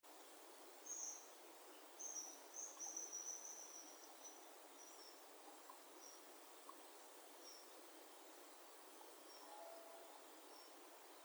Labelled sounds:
Common Kingfisher (Alcedo atthis)
- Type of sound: flight call
- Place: Bobingen / Schwettinger -in Bayern, Germany
- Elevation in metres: 516
- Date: 2018-11-09